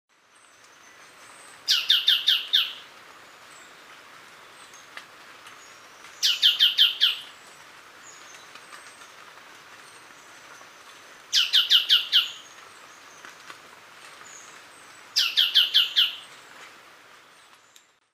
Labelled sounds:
Choco Tapaculo (Scytalopus chocoensis)
- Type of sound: call
- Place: Esmeraldas: El Cristal Alto, Río Pachamama valley, Ecuador
- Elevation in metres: 1250